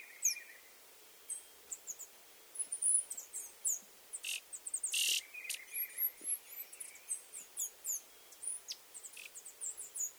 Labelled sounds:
Brassy-breasted Tanager (Tangara desmaresti)